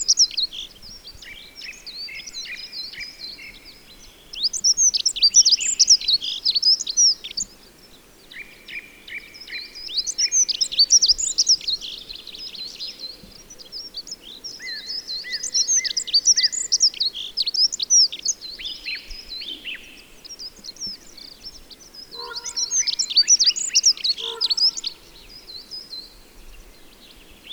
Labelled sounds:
Dunnock (Prunella modularis)